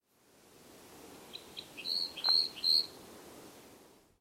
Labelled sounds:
Red Crossbill (Loxia curvirostra)
- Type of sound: song
- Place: Limassol, Cyprus
- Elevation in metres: 1800
- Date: 2018-07-23 10:30